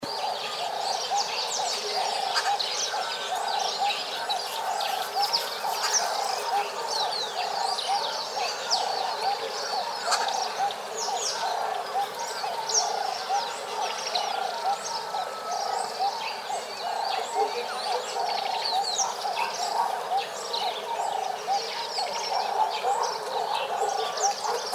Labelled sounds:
Ring-necked Dove (Streptopelia capicola)
- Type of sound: call
- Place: Lake Nakuru National park (near Nakuru), Nakuru Muni., Nakuru County, Kenya
- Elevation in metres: 1800
- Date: 2019-09-15 08:00